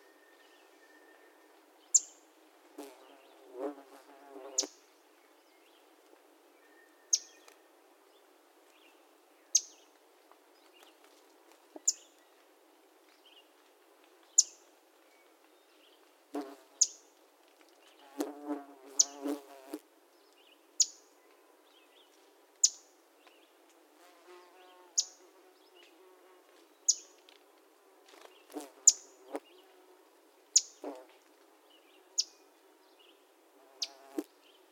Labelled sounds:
Chestnut-sided Warbler (Setophaga pensylvanica)
- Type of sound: alarm call